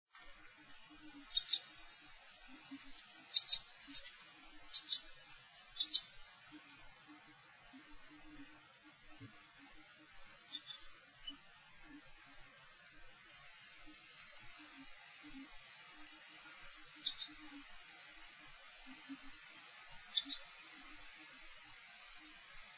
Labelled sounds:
Green Kingfisher (Chloroceryle americana)
- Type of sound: call
- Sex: male
- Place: El Talita, San Vicente, Junín, San Luis, Argentina
- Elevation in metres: 650
- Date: 1998-07-11 09:00
- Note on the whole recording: Calls of one kingfisher, found along a small rocky stream